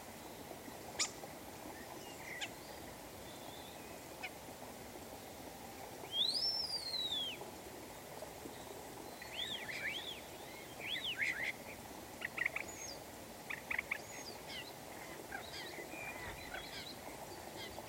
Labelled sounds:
Common Starling (Sturnus vulgaris)